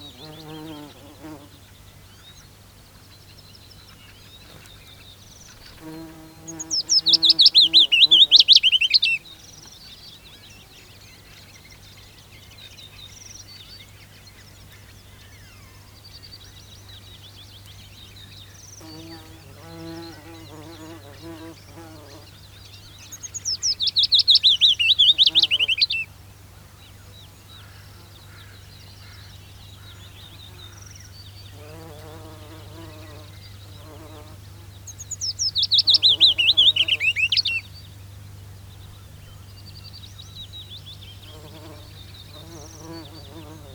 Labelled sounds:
Willow Warbler (Phylloscopus trochilus)
- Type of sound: song